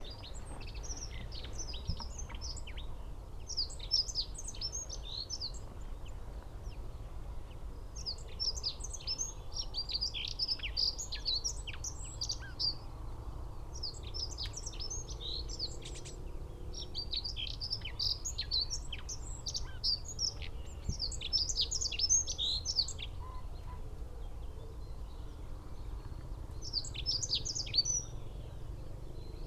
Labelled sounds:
Dunnock (Prunella modularis)
- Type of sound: song
- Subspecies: occidentalis
- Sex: male
- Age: adult
- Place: Ryedale District (near Helperthorpe), North Yorkshire, England, United Kingdom
- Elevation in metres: 80
- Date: 2023-03-11 07:42